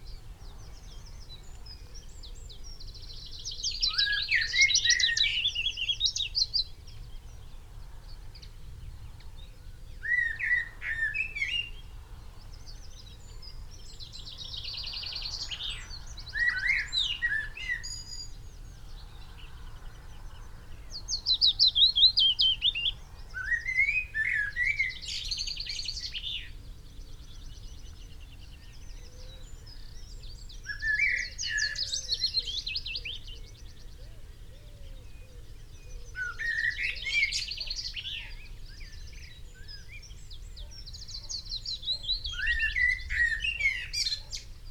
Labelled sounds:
Common Blackbird (Turdus merula)